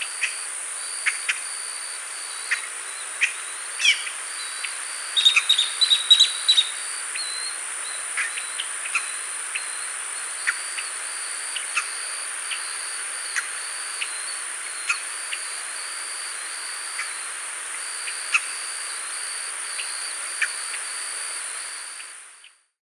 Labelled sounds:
Great-tailed Grackle (Quiscalus mexicanus)